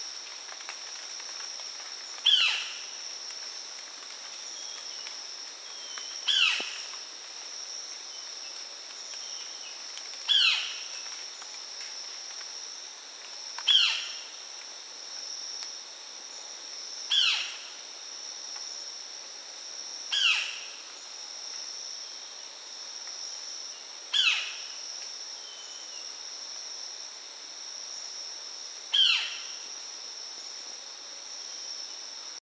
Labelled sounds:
White-bellied Woodpecker (Dryocopus javensis)
- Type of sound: call